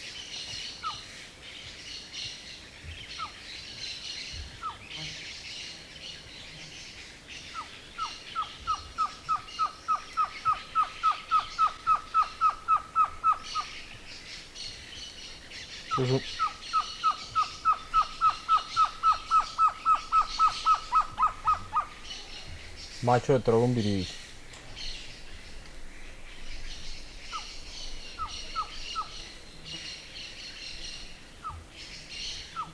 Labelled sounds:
Green-backed Trogon (Trogon viridis)